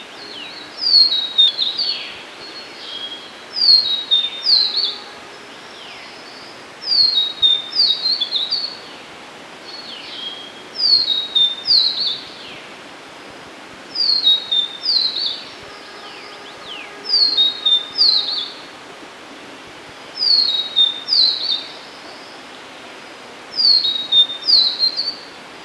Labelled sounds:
Taiwan Vivid Niltava (Niltava vivida)
- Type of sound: song